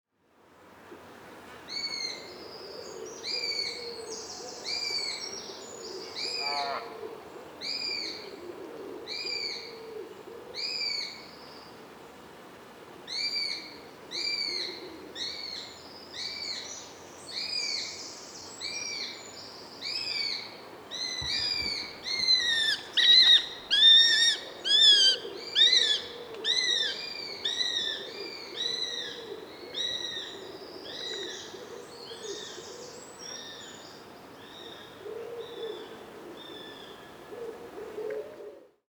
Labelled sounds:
Eurasian Sparrowhawk (Accipiter nisus)
- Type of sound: flight call
- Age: juvenile
- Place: Bolam, Northumberland, England, United Kingdom
- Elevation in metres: 130
- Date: 1993-08-14 06:30
- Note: flight call & distant begging